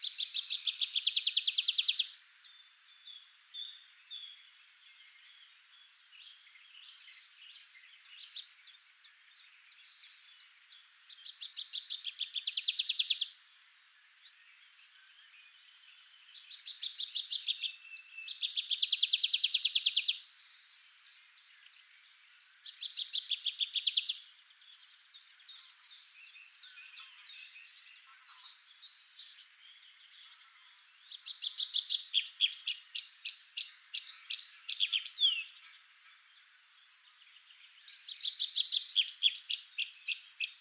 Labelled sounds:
Tree Pipit (Anthus trivialis)
- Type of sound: song